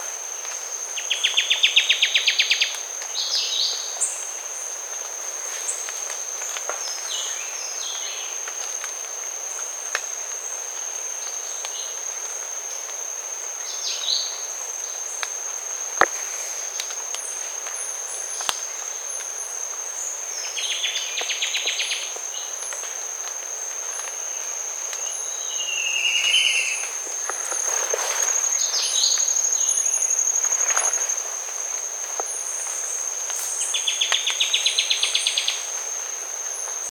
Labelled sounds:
Pacific Antwren (Myrmotherula pacifica)
- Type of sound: song